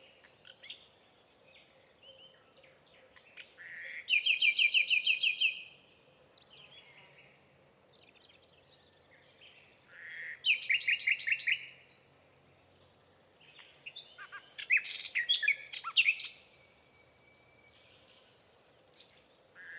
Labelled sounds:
Common Nightingale (Luscinia megarhynchos)
- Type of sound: song